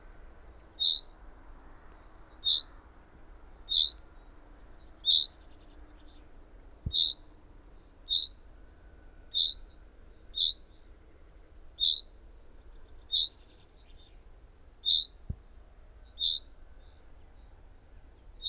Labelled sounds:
Common Chaffinch (Fringilla coelebs)
- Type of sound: call
- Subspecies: coelebs
- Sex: male
- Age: adult
- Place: Ryedale District, (near Helperthorpe), North Yorkshire, England, United Kingdom
- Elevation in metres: 90
- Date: 2021-04-19 08:31